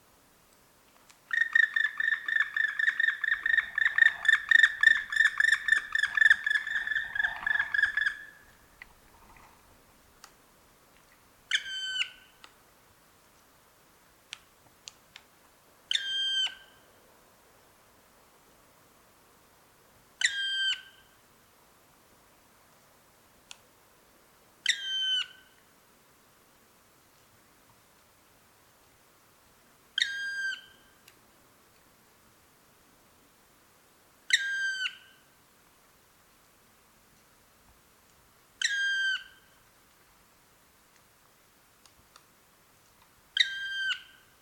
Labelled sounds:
Black Woodpecker (Dryocopus martius)